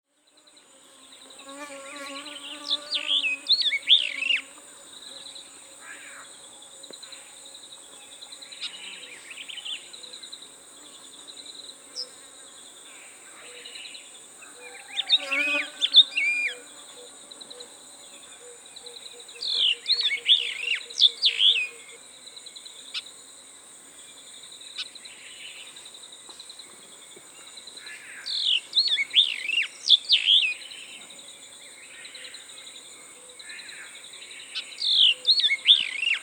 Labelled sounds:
White-shouldered Black Tit (Melaniparus guineensis)
- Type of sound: song
- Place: Kalakpa Forest, Ghana
- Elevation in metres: 70
- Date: 2017-11-15 07:48